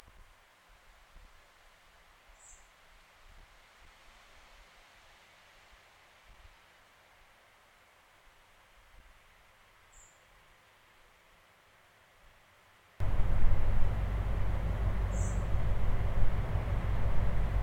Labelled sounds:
Common Blackbird (Turdus merula)
- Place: Kreisfreie Stadt Erlangen (near Erlangen), Mittelfranken, Bayern, Germany
- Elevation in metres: 300
- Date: 2021-08-27 06:00